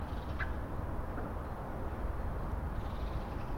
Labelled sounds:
Black-throated Thrush (Turdus atrogularis)
- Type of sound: alarm call, call
- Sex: female
- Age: adult
- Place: Hoograven-Noord, Utrecht, Utrecht, Netherlands
- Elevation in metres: 0
- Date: 2021-02-22 15:23
- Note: Last note from a series of soft 'kuk' calls. Bird in apple tree. Alarmed?